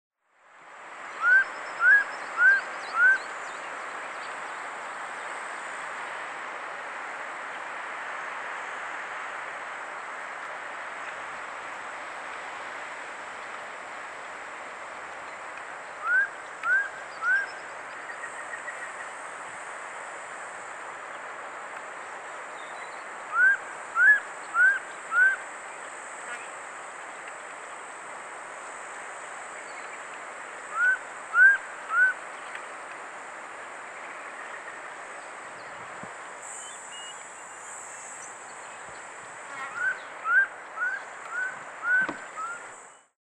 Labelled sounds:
Common Scimitarbill (Rhinopomastus cyanomelas)
- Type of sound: song
- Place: Mahango Game reserve, Namibia
- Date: 2016-11-18 9:00